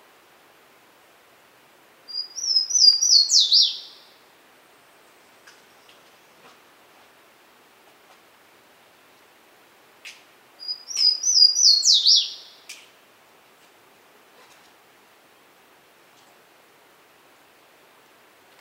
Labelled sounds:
Swainson's Warbler (Limnothlypis swainsonii)
- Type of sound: song